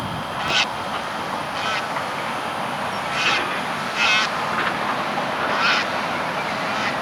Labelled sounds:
Purple Heron (Ardea purpurea)
- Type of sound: flight call
- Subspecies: manilensis
- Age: adult
- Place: Marina East Drive, Singapore
- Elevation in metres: 0
- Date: 2023-12-30 07:30